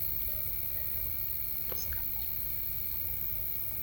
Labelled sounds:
Spotted Flycatcher (Muscicapa striata)
- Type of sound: nocturnal flight call
- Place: Sare, Pyrénées-Atlantiques, Nouvelle-Aquitaine, France
- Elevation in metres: 440
- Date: 2021-09-05 01:16